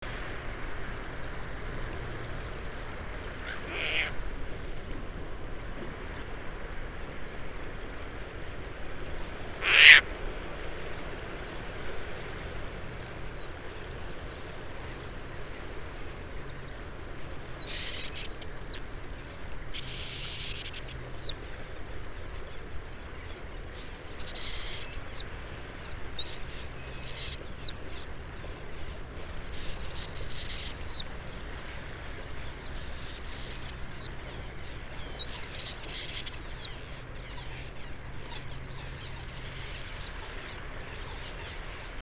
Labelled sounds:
Caspian Tern (Hydroprogne caspia)
- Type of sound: begging call
- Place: Foxton Beach, Horowhenua District, Manawatu-Wanganui, New Zealand
- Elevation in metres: 0
- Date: 2013-10-08 14:00